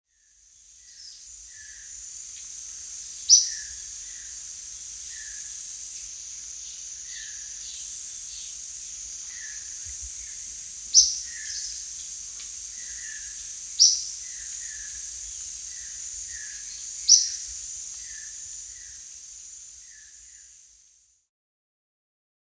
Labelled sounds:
Olive-faced Flatbill (Tolmomyias viridiceps)
- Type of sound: song
- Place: Madre Selva, Loreto, Peru
- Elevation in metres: 100